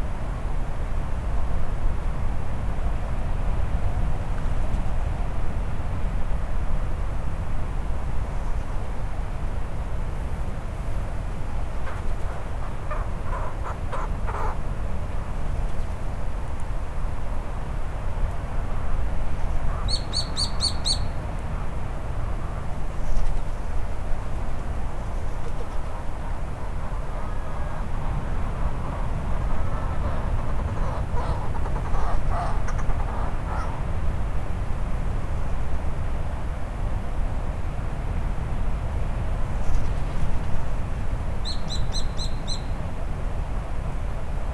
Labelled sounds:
Black-winged Petrel (Pterodroma nigripennis)
- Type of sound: call